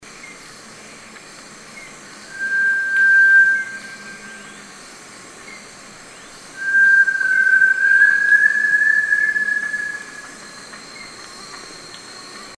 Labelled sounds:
Variegated Tinamou (Crypturellus variegatus)
- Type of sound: canto
- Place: Trilha Mata da Lagoa - Carajás, Parauapebas-PA, Pará, Brazil
- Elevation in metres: 680
- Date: 2017-04-05 18:05
- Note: habitat:Amazônia - Centro Xingu; recorder:Sony PCM-M10; microphone:Sennheiser ME-066; volume setting:7.; weather:Ensolarado